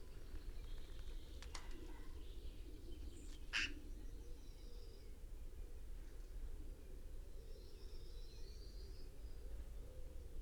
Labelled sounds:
Eurasian Magpie (Pica pica)